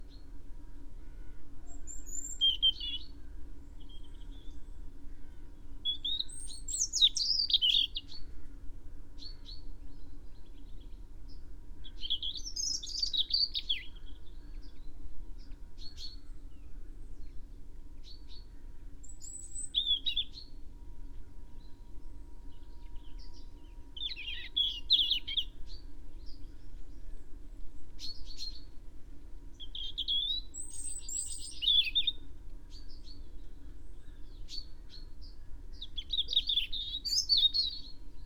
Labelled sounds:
European Robin (Erithacus rubecula)
- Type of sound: song
- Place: Ryedale District (near Helperthorpe), North Yorkshire, England, United Kingdom
- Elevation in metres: 80
- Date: 2016-10-22 08:31